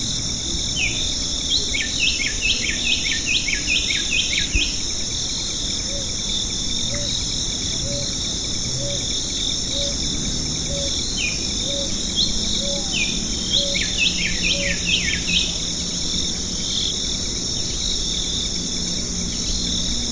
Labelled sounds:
Black-striped Sparrow (Arremonops conirostris)
- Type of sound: song